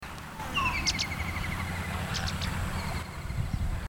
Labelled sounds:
Paddyfield Pipit (Anthus rufulus)
- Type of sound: flight call
- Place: Kinta Wetlands, nr Ipoh, Perak, Malaysia
- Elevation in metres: 20
- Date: 2009-11-23 11:00